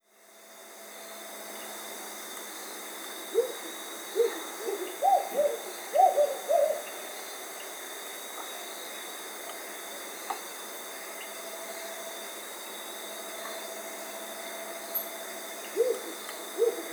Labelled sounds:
African Wood Owl (Strix woodfordii)
- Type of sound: duet, song
- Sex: female, male
- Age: adult
- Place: Mullers Mountain Lodge, Lushoto, Tanga Region, Tanzania
- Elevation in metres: 1600
- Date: 2018-12-18 02:00
- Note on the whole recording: Probably Blue monkey and treefrogs in background, droprig at bungalow at the lodge